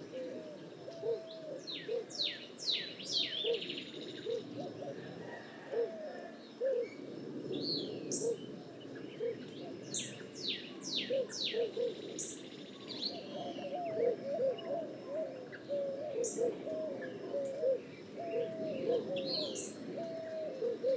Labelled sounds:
Russet-crowned Motmot (Momotus mexicanus)